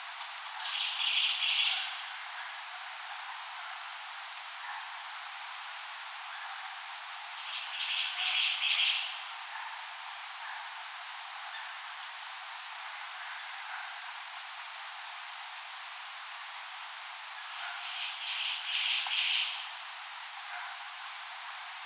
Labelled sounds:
Evergreen Forest Warbler (Bradypterus lopezi)
- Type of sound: song
- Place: Nyamigado camp (and day trips from here), Mafwemiro forest, Mpwapwa, Dodoma Region, Tanzania
- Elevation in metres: 1990
- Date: 2019-06-15 17:29